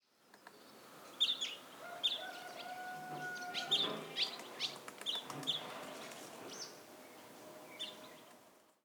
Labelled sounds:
European Greenfinch (Chloris chloris)
- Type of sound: begging call
- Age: juvenile
- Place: Gmina Narewka (near Siemianówka), Powiat hajnowski, Podlaskie, Poland
- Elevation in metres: 150
- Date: 2021-07-21 06:30